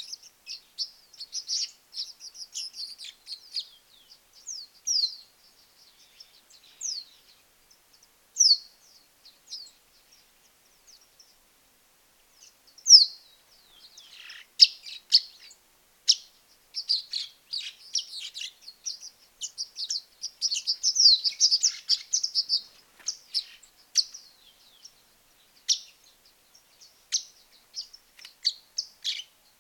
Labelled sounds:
Blue-and-white Swallow (Pygochelidon cyanoleuca)
- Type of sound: song